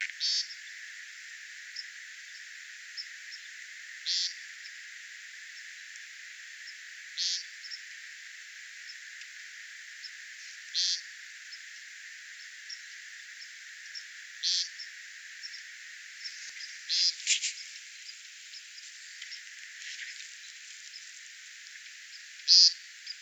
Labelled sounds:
American Woodcock (Scolopax minor)
- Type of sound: call
- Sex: male
- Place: Knoxville, Knox County, Tennessee, United States
- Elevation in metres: 320
- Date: 2016-01-29 18:00
- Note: Noise reduced and High-pass Filter applied to reduce background road noise. When playback was used, one bird flew directly in to evaluate the source